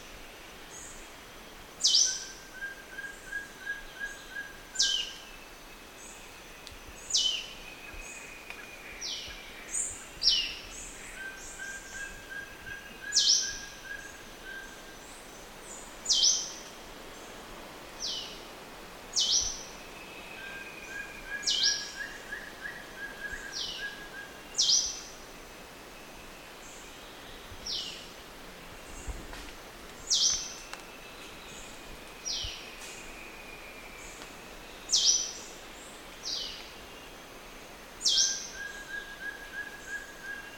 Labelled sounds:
White-winged Shrike-Tanager (Lanio versicolor)
- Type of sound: song